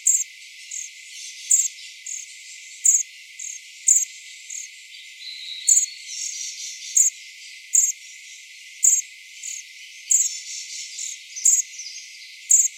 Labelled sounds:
European Pied Flycatcher (Ficedula hypoleuca)
- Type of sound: begging call